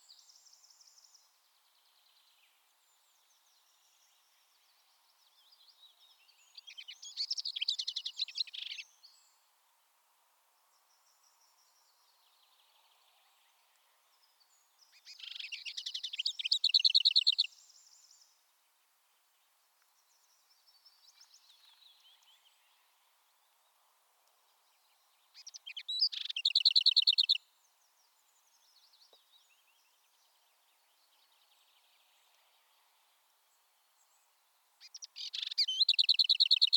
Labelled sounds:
Lesser Whitethroat (Curruca curruca)
- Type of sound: song